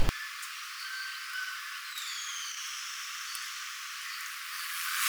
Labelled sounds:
Sharpbill (Oxyruncus cristatus)
- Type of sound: call
- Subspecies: hypoglaucus
- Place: Tapajós National Forest, Brazil
- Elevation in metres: 170
- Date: 2016-11-15 08:30
- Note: A recently burned terra firme forest. Sorry for the bad quality of the recording